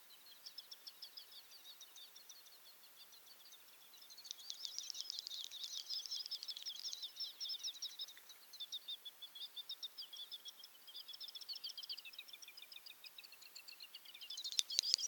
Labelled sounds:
Great Snipe (Gallinago media)
- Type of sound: song